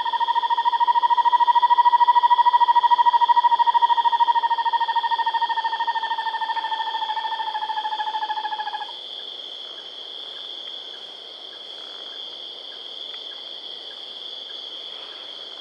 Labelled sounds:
Asian Barred Owlet (Glaucidium cuculoides)
- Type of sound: song